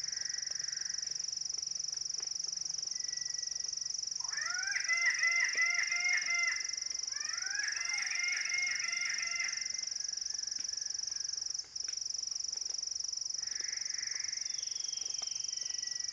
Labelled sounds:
Standardwing (Semioptera wallacii)
- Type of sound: song